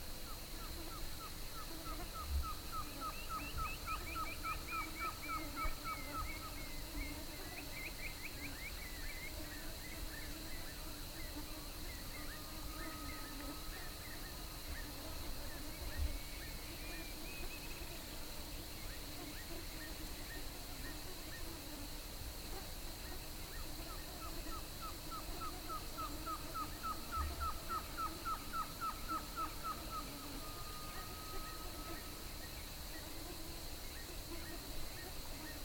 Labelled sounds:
Green-backed Trogon (Trogon viridis)